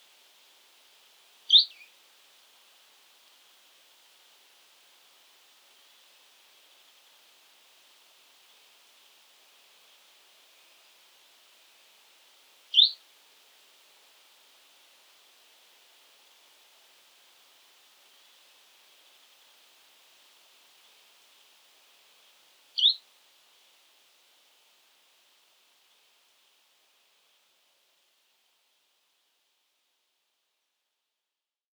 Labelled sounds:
Pallas's Leaf Warbler (Phylloscopus proregulus)
- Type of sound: call